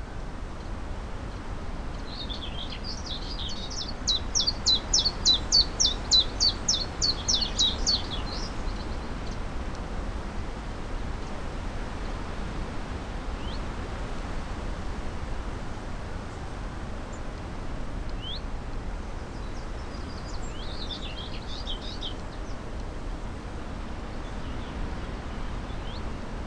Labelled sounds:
Common Chiffchaff (Phylloscopus collybita)